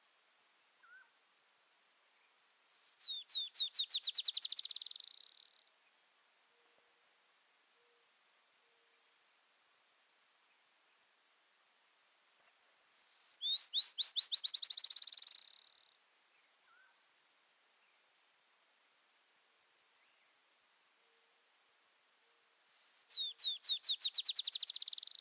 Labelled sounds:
Black-chinned Sparrow (Spizella atrogularis)
- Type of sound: song